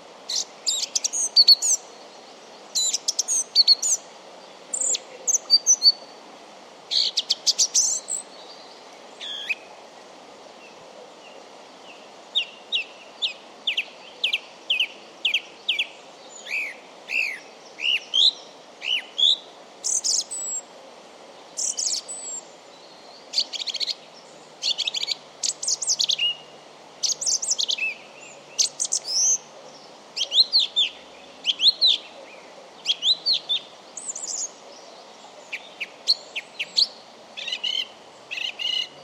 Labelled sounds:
Song Thrush (Turdus philomelos)
- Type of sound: song